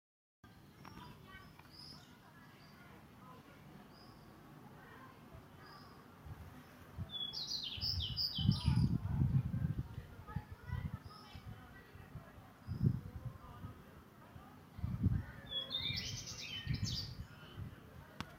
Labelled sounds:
Common Redstart (Phoenicurus phoenicurus)
- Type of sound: song
- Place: Firenze (Via del Canneto), Città Metropolitana di Firenze, Toscana, Italy
- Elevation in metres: 70
- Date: 2022-05-23 16:00